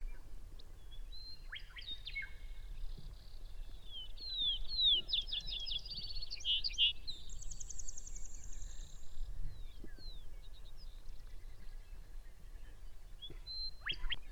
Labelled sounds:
Vesper Sparrow (Pooecetes gramineus)
- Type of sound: song
- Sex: male
- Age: adult
- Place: Headwaters of Susie Creek, Adobe Hills, Elko County, Nevada, United States
- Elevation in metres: 1973
- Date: 2022-05-27 06:30
- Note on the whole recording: This bird was singing on a short sagebrush, approximately 15 cm from the ground and 10 meters from me. It sang along with other Vesper Sparrows in short sagebrush surrounding a small meadow with forbs and bunch grass